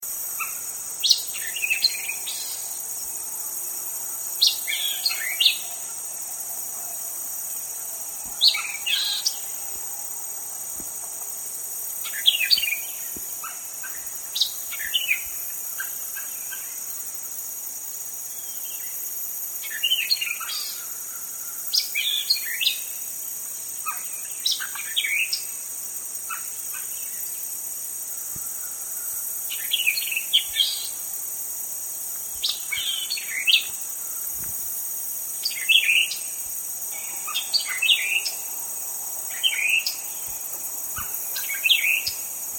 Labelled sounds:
White-eyed Vireo (Vireo griseus)
- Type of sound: song
- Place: Mayo, Lafayette County, Florida, United States
- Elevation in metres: 10
- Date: 2018-09-19 08:00
- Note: File amplified in Audacity after trimming a couple of "clicks" and approximately 7 seconds of "dead time" between series of songs